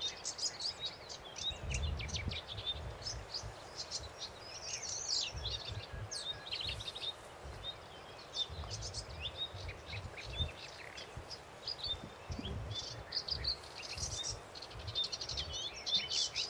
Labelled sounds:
Sedge Warbler (Acrocephalus schoenobaenus)
- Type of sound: song